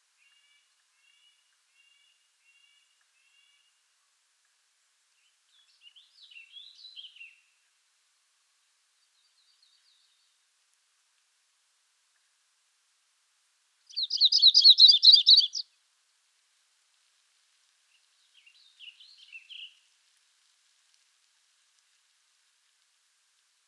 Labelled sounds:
Audubon's Warbler (Setophaga auduboni)
- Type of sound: song